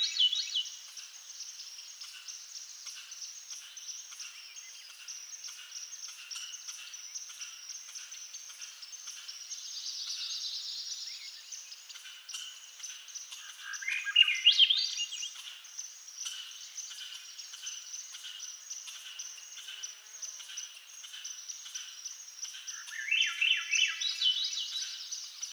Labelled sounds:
Swainson's Thrush (Catharus ustulatus)
- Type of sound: song